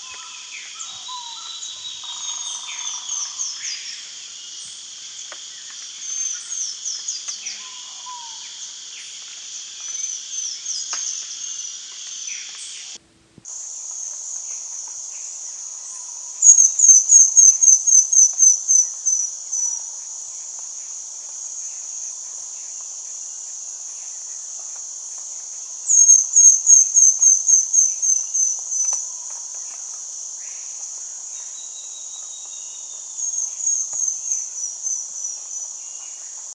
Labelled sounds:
White-eyed Stipplethroat (Epinecrophylla leucophthalma)